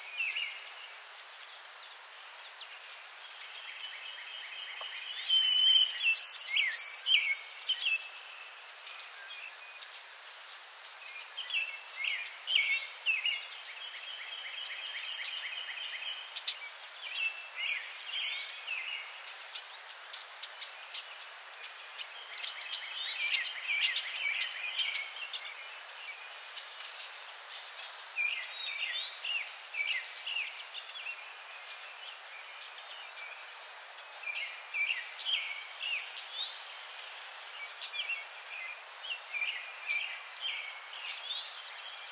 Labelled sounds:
Golden-winged Warbler (Vermivora chrysoptera)
- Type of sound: song